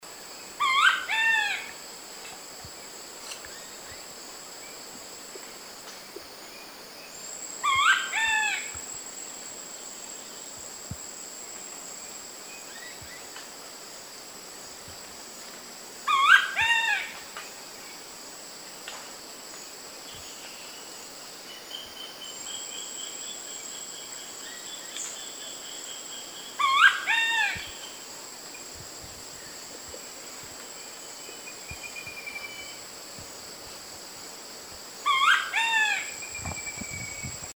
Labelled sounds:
Scaly-breasted Woodpecker (Celeus grammicus)
- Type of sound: call
- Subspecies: grammicus
- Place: Mitú Cachiveira, Mitú, Colombia
- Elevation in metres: 190
- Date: 2014-02-20